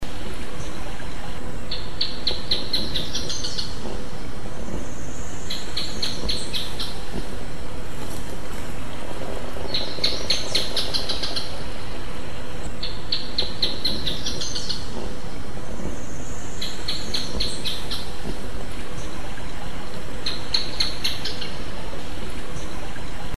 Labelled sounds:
Canebrake Groundcreeper (Clibanornis dendrocolaptoides)
- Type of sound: song
- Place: Distrito do Bugre - Parana, Brazil
- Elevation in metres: 850
- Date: 2007-02-01 09:30